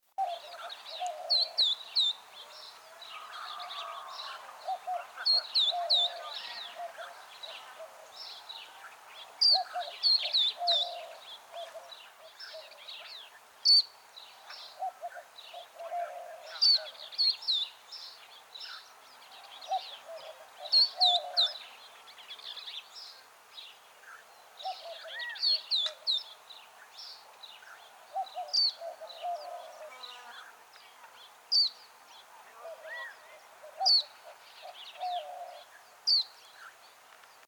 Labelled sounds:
Verdin (Auriparus flaviceps)
- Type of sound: call, song
- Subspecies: acaciarum
- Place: Agua Caliente C. P., San Diego, California, United States
- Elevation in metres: 300
- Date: 1997-04-16